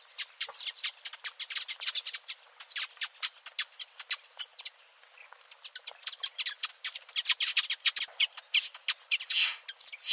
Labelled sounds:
Black-headed Weaver (Ploceus melanocephalus)